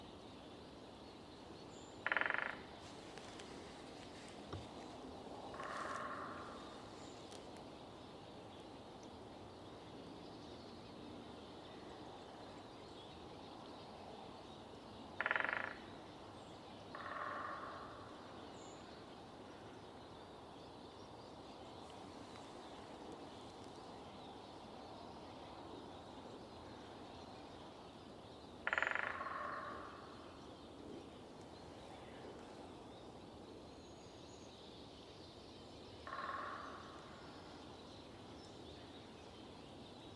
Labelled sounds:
Great Spotted Woodpecker (Dendrocopos major)
- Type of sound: drumming
- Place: Arrondissement d’Ath (near Beloeil), Hainaut, Wallonia, Belgium
- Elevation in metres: 70
- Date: 2022-02-27 11:00